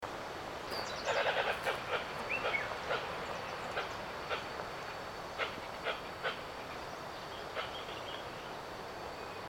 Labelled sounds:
Ross's Turaco (Tauraco rossae)
- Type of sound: call
- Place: Riverbend Camp, Chingola, Copperbelt Province, Zambia
- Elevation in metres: 1300
- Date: 2022-10-06 10:00
- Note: strong wind and loud cicades